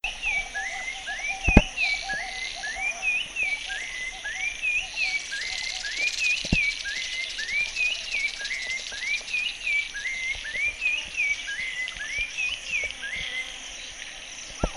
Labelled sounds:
Oriole Warbler (Hypergerus atriceps)
- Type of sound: song
- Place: Mole National Park, Ghana
- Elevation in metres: 460
- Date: 2013-09-21 09:00